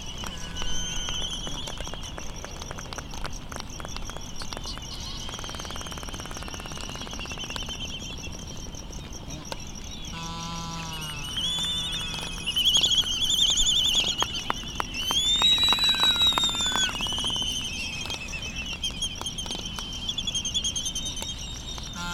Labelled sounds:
Laysan Albatross (Phoebastria immutabilis)